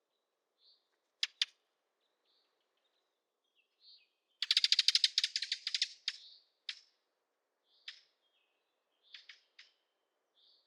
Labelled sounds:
Ring Ouzel (Turdus torquatus)
- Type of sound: alarm call
- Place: Bellefontaine, Jura, Bourgogne-Franche-Comté, France
- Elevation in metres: 1300
- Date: 2021-04-19 06:30